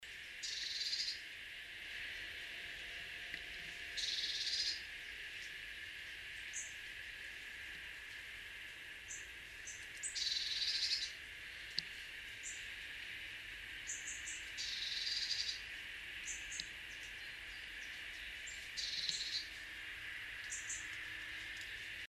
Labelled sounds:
Great Tit (Parus major)
- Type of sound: call
- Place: Mammendorf See, Oberbayern, Bayern, Germany
- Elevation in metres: 550
- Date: 2017-10-19 08:30